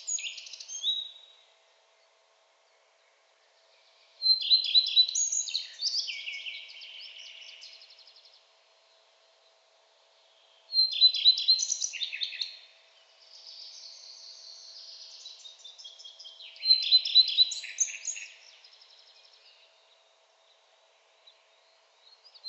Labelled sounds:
Common Redstart (Phoenicurus phoenicurus)
- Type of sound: song